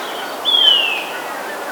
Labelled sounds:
Shining Bronze Cuckoo (Chrysococcyx lucidus)
- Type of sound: call
- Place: Mooloolah River NP, Sippy Downs, Queensland, Australia
- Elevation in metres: 10
- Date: 2015-07-08 07:35